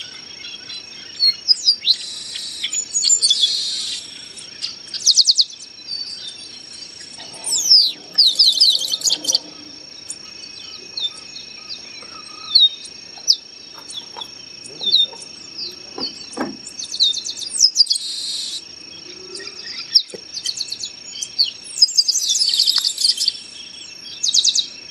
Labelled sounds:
Chestnut-capped Blackbird (Chrysomus ruficapillus)
- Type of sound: song